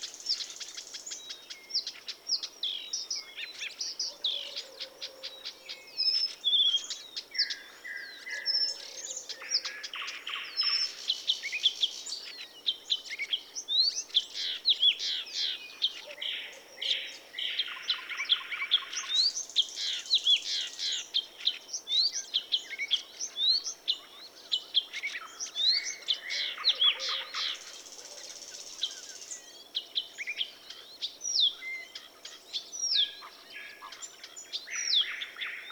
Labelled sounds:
Blyth's Reed Warbler (Acrocephalus dumetorum)